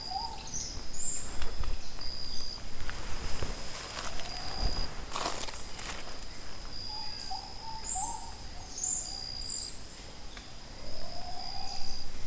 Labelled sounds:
White-ruffed Manakin (Corapipo altera)
- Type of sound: call